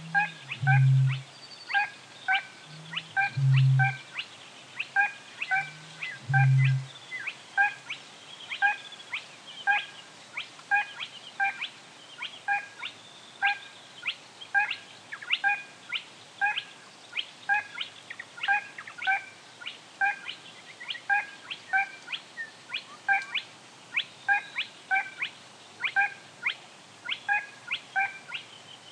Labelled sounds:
Little Crake (Zapornia parva)
- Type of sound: song